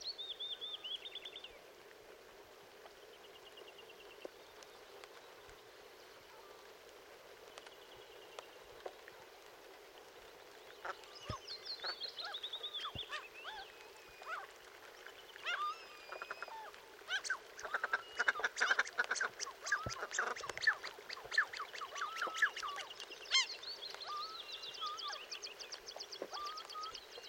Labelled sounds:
Common Shelduck (Tadorna tadorna)
- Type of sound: song